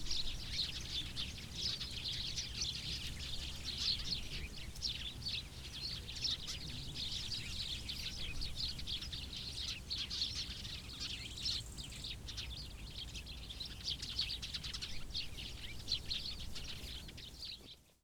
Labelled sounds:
Eurasian Tree Sparrow (Passer montanus)
- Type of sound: call